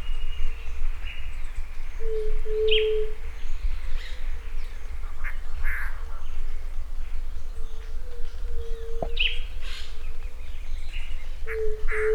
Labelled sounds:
Mato Grosso Antbird (Cercomacra melanaria)
- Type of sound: song